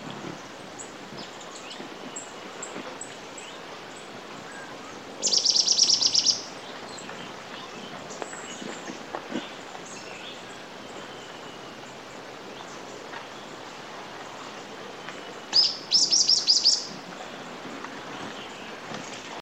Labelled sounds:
White-winged Brushfinch (Atlapetes leucopterus)
- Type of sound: song